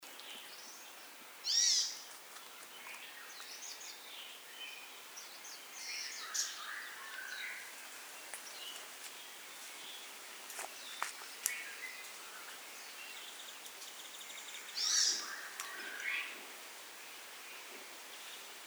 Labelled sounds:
Oahu Amakihi (Chlorodrepanis flava)
- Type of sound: call
- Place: Aiea RIdge Oahu Hawaii, United States
- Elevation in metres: 360
- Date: 2016-03-31 10:00
- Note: Two natural calls from unseen bird in canopy of mostly-exotic forest on ridge